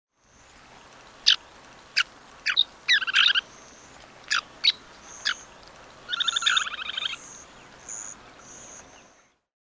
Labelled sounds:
Semipalmated Sandpiper (Calidris pusilla)
- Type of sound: call, flight call
- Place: Merritt Island NWR, Pumphouse Road, Brevard County, Florida, United States
- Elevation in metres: 0
- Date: 2018-05-10 08:42
- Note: I think the short calls were in flight